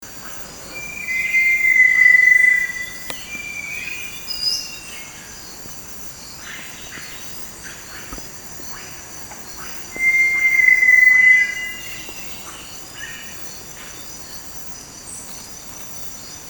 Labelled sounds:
Little Tinamou (Crypturellus soui)
- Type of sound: canto
- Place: RPPN Estação Veracel, Porto Seguro-BA, Bahia, Brazil
- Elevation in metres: 80
- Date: 2016-09-09 16:25
- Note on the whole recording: habitat:Mata Atlântica; recorder:Sony PCM-M10; microphone:Não; volume setting:8.; weather:Ensolarado